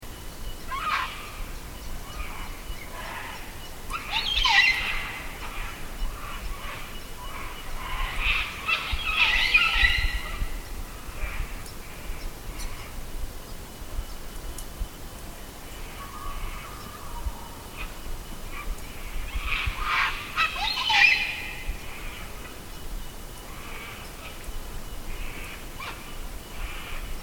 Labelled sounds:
Sulphur-crested Cockatoo (Cacatua galerita)
- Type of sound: call
- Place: Caveat, Murrindindi Shire, Victoria, Australia
- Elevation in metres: 550
- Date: 2004-03-08 19:45